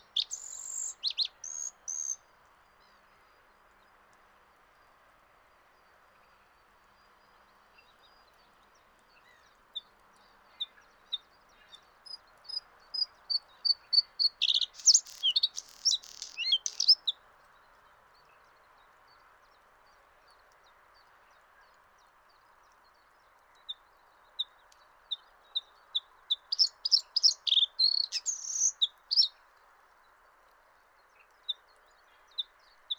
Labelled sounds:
Bluethroat (Luscinia svecica)
- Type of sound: song